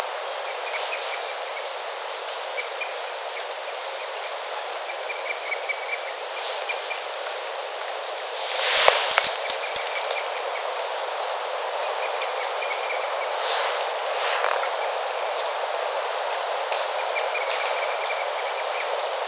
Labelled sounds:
Red Crossbill (Loxia curvirostra)
- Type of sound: call
- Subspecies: benti
- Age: adult
- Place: MacCready Reserve, Liberty Township, Jackson County, Michigan, United States
- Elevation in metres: 320
- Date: 2024-01-17 13:36
- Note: Recorded with a Samsung S20 phone, edited and amplified with Audacity. Exitement calls of the crossbills while feeding on Red Pine (Pinus resinosa)